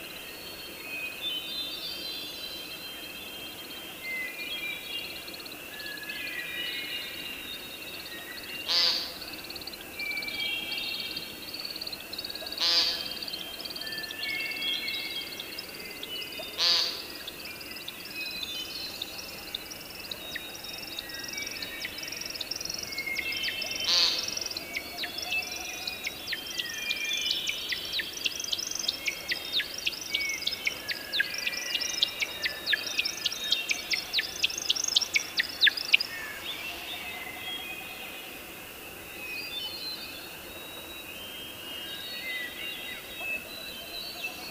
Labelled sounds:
American Woodcock (Scolopax minor)